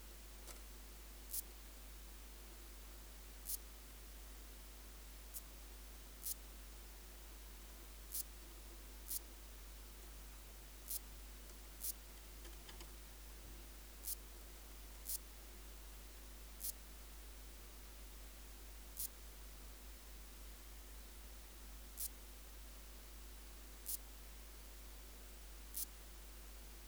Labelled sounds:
Bei-Bienko's Bush-cricket (Yersinella beybienkoi)
- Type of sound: calling song